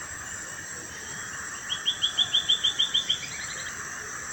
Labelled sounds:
Scaly-throated Leaftosser (Sclerurus guatemalensis)
- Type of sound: song
- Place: Plantation Road, Panama Province, Panama
- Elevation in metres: 150
- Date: 2020-12-20 09:32